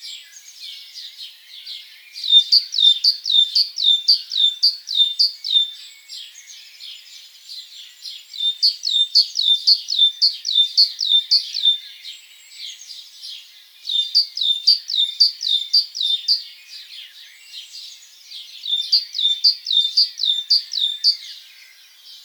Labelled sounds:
Great Tit (Parus major)
- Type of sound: song